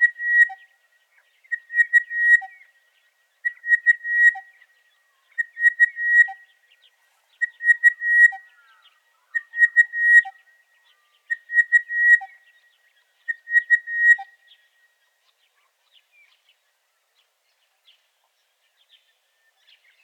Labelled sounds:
Crested Bellbird (Oreoica gutturalis)
- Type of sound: song